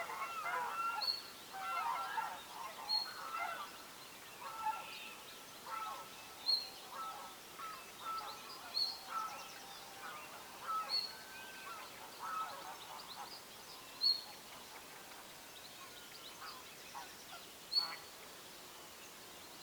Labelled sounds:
Thrush Nightingale (Luscinia luscinia)
- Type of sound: alarm call